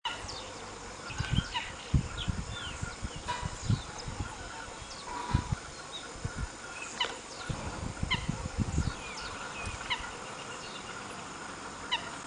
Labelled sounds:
Common Gallinule (Gallinula galeata)
- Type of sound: call
- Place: açude de pesque-pague, à margem da BR482, a proximadamente 5km da cidade de Espera Feliz/MG., Brazil
- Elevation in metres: 740
- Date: 2008-01-13 15:40